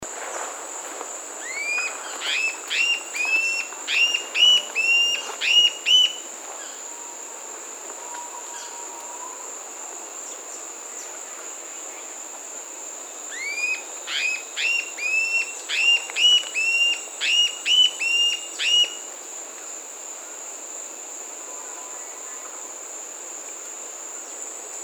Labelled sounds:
Bronzy Jacamar (Galbula leucogastra)
- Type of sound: song
- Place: Sabakoe Rd, Suriname
- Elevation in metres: 20
- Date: 2011-03-15 10:55
- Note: Response to playback sitting about 5m up at edge of tall trees on white sand